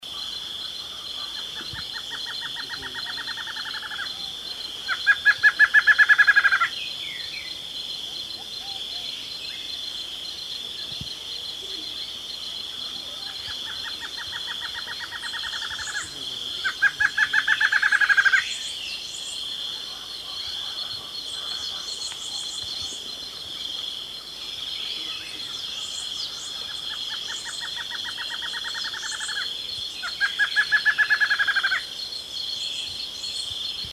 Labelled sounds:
Lined Antshrike (Thamnophilus tenuepunctatus)
- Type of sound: song
- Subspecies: berlepschi
- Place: Zamora-Chinchipe: between Palanda and Zumba, Ecuador
- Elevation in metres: 1050
- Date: 2004-10-23 08:40
- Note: Presumably a pair duetting. Semihumid roadside thicket